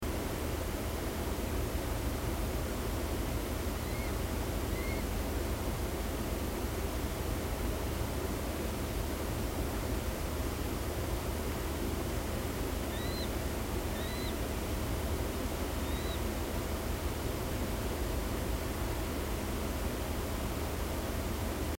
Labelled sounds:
Little Grebe (Tachybaptus ruficollis)
- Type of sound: flight call
- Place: Highland Council, Scotland, United Kingdom
- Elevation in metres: 30
- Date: 2022-04-16 23:16